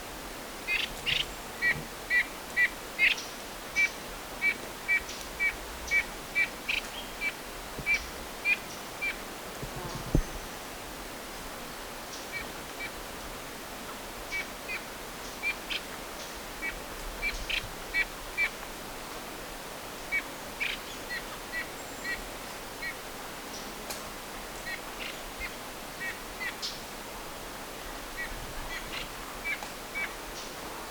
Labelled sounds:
Tanzanian Illadopsis (Illadopsis distans)
- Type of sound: call
- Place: Oriole finch (fly camp) Chita Forest, southern Udzungwa Scarp, Tanzania
- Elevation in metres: 1573
- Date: 2019-07-13 14:18